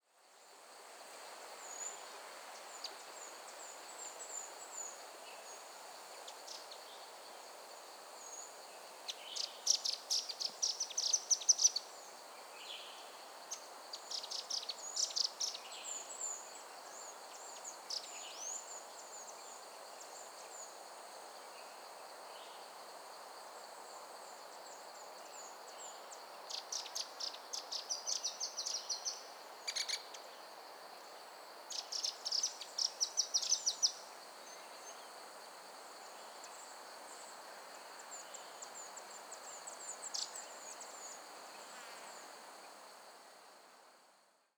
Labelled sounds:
Burmese Nuthatch (Sitta neglecta)
- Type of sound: song, subsong
- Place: Kirirom National Park (near Traeng Trayueng), Phnom Sruoch, Kampong Speu Province, Cambodia
- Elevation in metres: 650
- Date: 2023-09-17 09:00